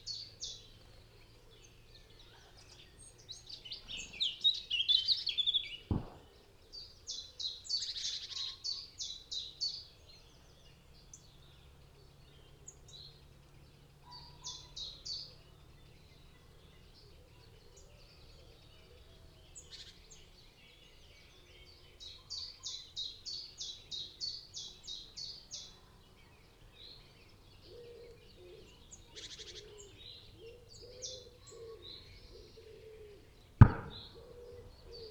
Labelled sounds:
Eurasian Blackcap (Sylvia atricapilla)
- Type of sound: song
- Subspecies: atricapilla
- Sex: male
- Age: adult
- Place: Ryedale District (near West Lutton), North Yorkshire, England, United Kingdom
- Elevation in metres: 100
- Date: 2021-05-03 06:19
- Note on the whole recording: Blackcap song ... pre-amped mini jack mics on tripod to Olympus LS 14 ... unattended extended recording ... time edited ... background noise